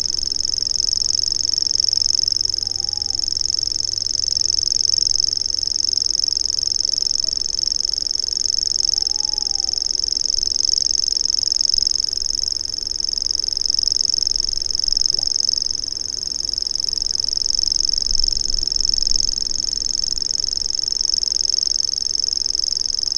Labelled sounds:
Common Grasshopper Warbler (Locustella naevia)
- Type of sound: song